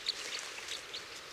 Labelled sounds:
Red Crossbill (Loxia curvirostra)
- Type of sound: flight call
- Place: Carolles, Manche, Normandie, France
- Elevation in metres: 40
- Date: 2021-10-24 09:00